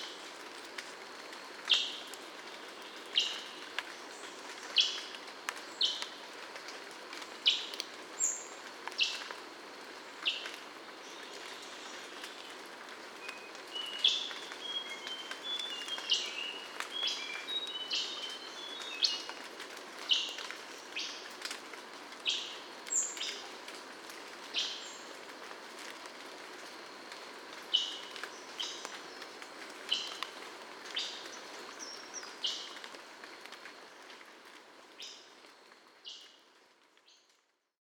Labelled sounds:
Lesser Melampitta (Melampitta lugubris)
- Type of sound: song